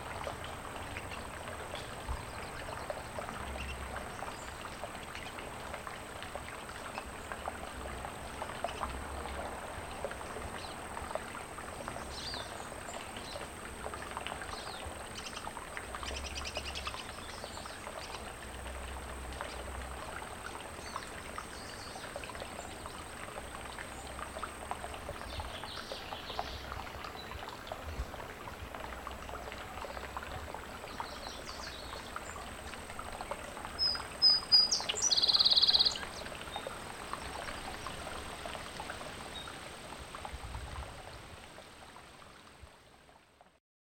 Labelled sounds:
Song Sparrow (Melospiza melodia)
- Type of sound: song